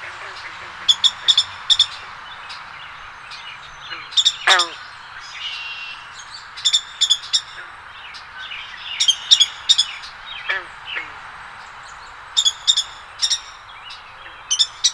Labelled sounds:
Virginia Rail (Rallus limicola)
- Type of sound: call